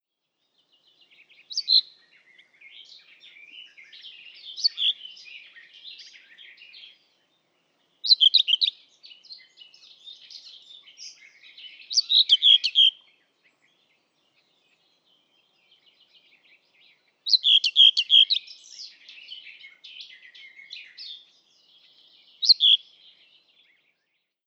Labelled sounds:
Common Whitethroat (Curruca communis)
- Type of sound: song
- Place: Kallerö, Östhammar, Uppland, Sweden
- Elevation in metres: 10
- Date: 2022-05-23 10:00